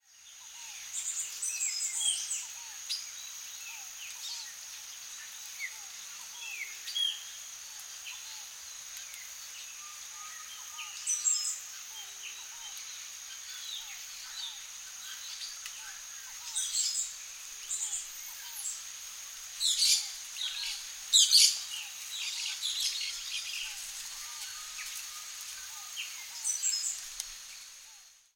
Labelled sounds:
Sooty Grassquit (Asemospiza fuliginosa)
- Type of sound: song
- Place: Bodoquena, Mato Grosso do Sul, Brazil
- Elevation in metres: 180
- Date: 2017-08-22 13:00